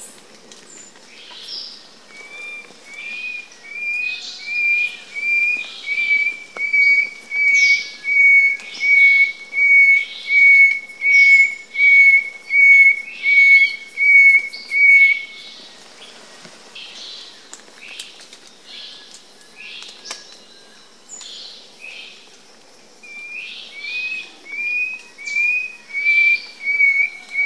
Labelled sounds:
Rondonia Bushbird (Clytoctantes atrogularis)